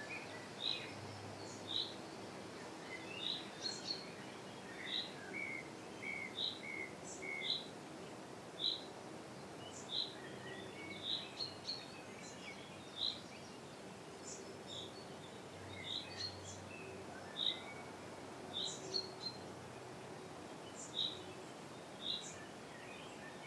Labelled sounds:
Common Chaffinch (Fringilla coelebs)
- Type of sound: call